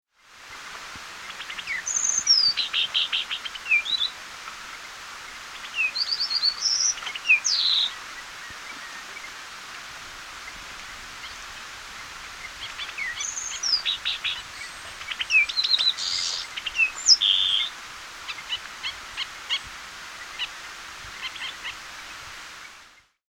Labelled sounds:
Grass Wren (Cistothorus platensis)
- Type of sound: song
- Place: Nevada del Ruiz, Caldas/Tolima border region, Colombia
- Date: 2011-02-10 06:00